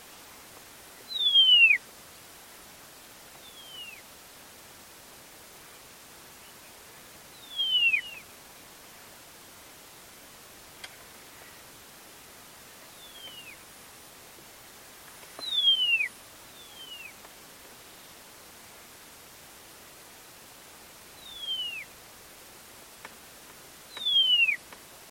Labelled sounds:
Karoo Long-billed Lark (Certhilauda subcoronata)
- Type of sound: call
- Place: Graaff-Reinet, Western District, Eastern Cape, South Africa
- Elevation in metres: 1300
- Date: 2017-12-24 09:00